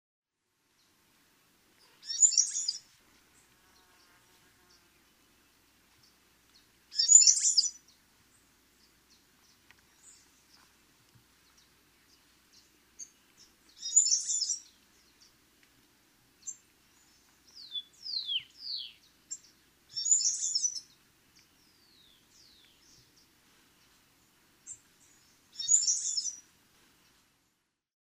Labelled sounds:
Dull-colored Grassquit (Asemospiza obscura)
- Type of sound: song
- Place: Chamicero del Perijá Proaves Reserve, Cesar, Colombia
- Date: 2021-11-10 16:00